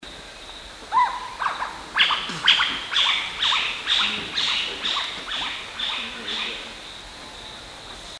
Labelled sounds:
Asian Barred Owlet (Glaucidium cuculoides)
- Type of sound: call
- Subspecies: austerum
- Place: Nameri Eco Camp, Potasali, Assam, India
- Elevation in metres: 100
- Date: 2012-11-28 04:30